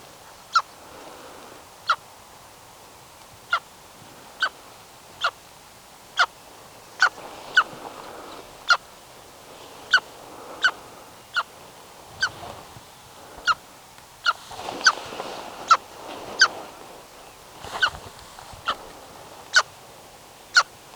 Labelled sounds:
Parasitic Jaeger (Stercorarius parasiticus)
- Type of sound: call, flight call
- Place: Eastern Region, Iceland
- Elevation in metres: 10
- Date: 2018-08-02 20:00